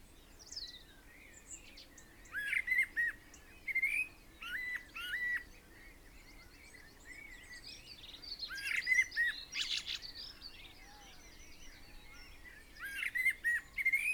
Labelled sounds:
Common Blackbird (Turdus merula)